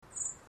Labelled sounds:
Common Blackbird (Turdus merula)
- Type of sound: call
- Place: Neuenheimer Feld, Rhein-Neckar-Kreis (near Heidelberg), Karlsruhe, Baden-Württemberg, Germany
- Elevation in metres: 110
- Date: 2018-12-28 10:51